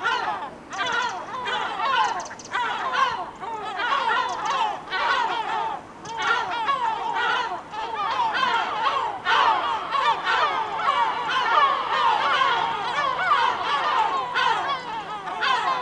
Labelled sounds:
Yellow-legged Gull (Larus michahellis)